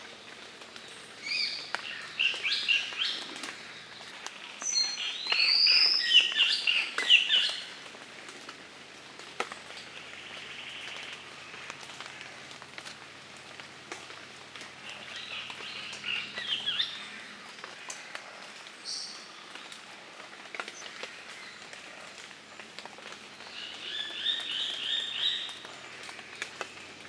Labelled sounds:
Bridled Honeyeater (Bolemoreus frenatus)
- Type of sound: song